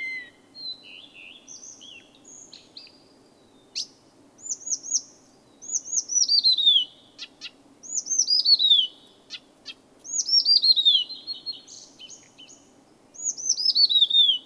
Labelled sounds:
Blyth's Reed Warbler (Acrocephalus dumetorum)